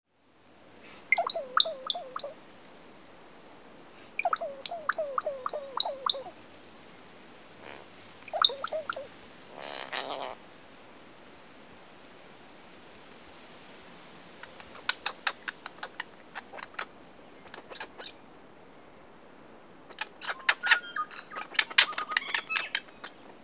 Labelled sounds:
New Zealand Kaka (Nestor meridionalis)
- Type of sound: call
- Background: Tui (Prosthemadera novaeseelandiae)
- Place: Pilgrims Cottage, Oban, Southland District, Southland, New Zealand
- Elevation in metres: 20
- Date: 2016-12-19 10:10
- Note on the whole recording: Kaka roosting low in a tree. Bird aware of my presence but seemingly uninterested. It seemed comfortable and started a lenghty preening session during which it made the sounds recorded here Recording Equipment: Sennheiser ME 67, Sounddevices 702